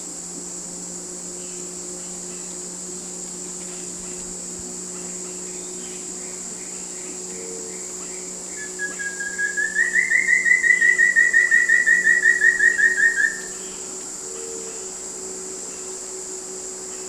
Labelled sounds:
Rufous-fronted Antthrush (Formicarius rufifrons)